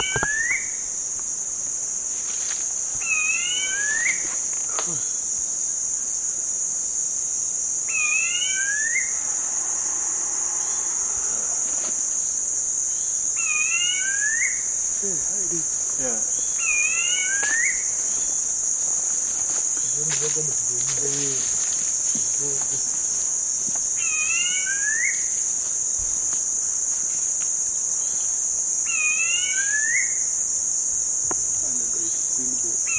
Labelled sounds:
Honeyguide Greenbul (Baeopogon indicator)
- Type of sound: call
- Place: Kibale Forest National Park, Bunyoro, Uganda
- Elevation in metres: 1300
- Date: 2013-02-27 00:00